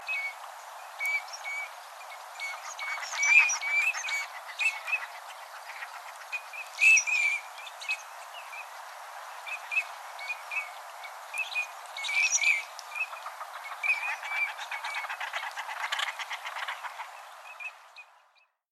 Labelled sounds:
Eurasian Teal (Anas crecca)
- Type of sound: call
- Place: S' Albufereta, Mallorca, Spain
- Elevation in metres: 0
- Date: 2017-03-13 18:30